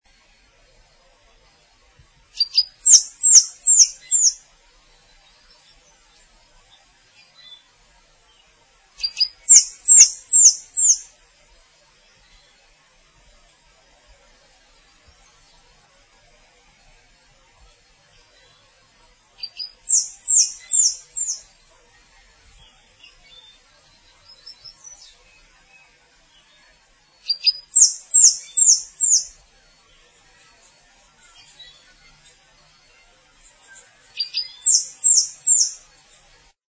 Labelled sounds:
Saffron-billed Sparrow (Arremon flavirostris)
- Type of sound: song
- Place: Tetãvore Misiones, Paraguay
- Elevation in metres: 70
- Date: 2001-08-25 09:30
- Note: A very tame bird found in the ground within a patch of terrestrial bromeliads. Native forest